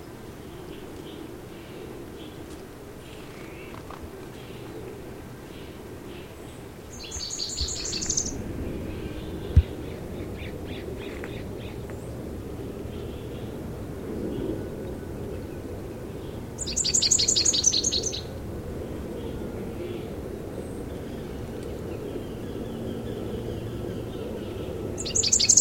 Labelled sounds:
Rufous-crowned Sparrow (Aimophila ruficeps)
- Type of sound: song